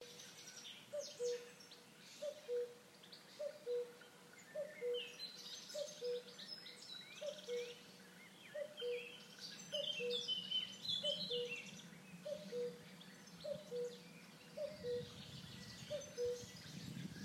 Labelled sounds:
Common Cuckoo (Cuculus canorus)
- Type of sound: song
- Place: Bayreuth (near Goldkronach), Oberfranken, Bayern, Germany
- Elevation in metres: 400
- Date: 2018-05-18 12:55